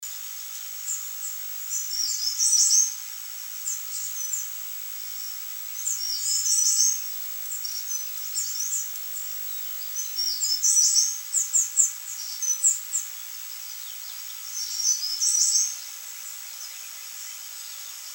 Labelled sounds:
Cabanis's Wren (Cantorchilus modestus)
- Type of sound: call
- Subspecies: elutus
- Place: Costa Rica Carara National Park, Puntarenas Province, Costa Rica
- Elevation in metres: 150
- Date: 2003-07-19